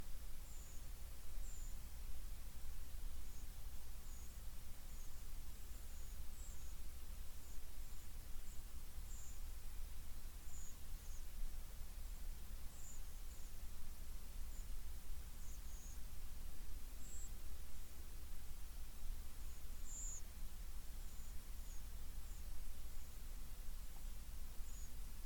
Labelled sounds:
Redwing (Turdus iliacus)
- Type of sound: call, flight call, nocturnal flight call
- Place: Flamborough, East Riding of Yorkshire, England, United Kingdom
- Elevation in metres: 50
- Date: 2022-03-29 22:23